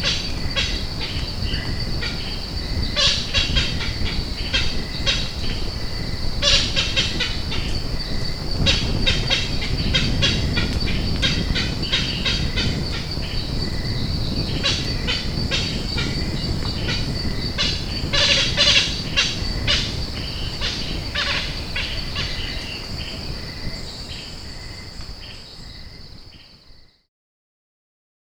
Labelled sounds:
Luzon Hornbill (Penelopides manillae)
- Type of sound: call